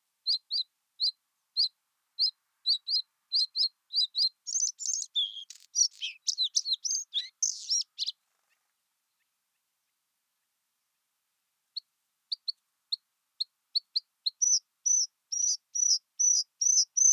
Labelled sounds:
Bluethroat (Luscinia svecica)
- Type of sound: song